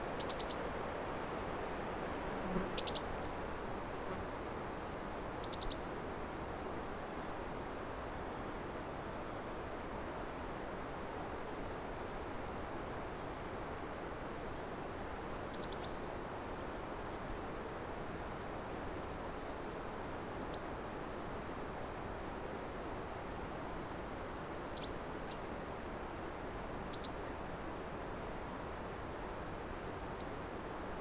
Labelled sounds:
Coal Tit (Periparus ater)
- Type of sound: call
- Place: Partizánska Ľupča, Liptovský Mikuláš District, Žilina Region, Slovakia
- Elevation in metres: 1100
- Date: 2013-07-30 07:50
- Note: Not modified. Narrow clearing in montane forest with spruce trees. No exact coordinates